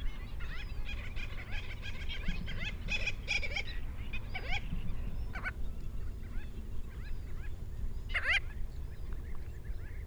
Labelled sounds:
Gull-billed Tern (Gelochelidon nilotica)
- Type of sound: flight call
- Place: Mas d'Agon, Camargue, France
- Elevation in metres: 0
- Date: 2023-07-16 07:30